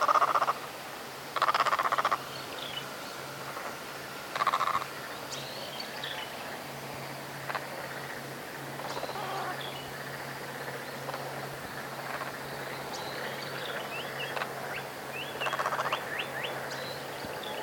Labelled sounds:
Great Egret (Ardea alba)
- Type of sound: call
- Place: great place (near Gunsan), Jeollabuk-do, South Korea
- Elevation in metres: 10
- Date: 2021-06-12 06:11